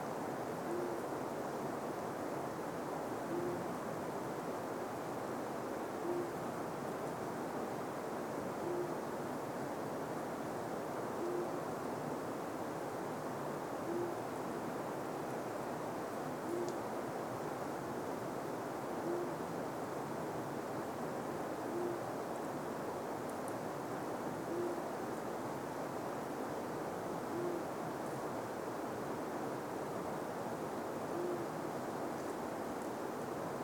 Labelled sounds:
Long-eared Owl (Asio otus)
- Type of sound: song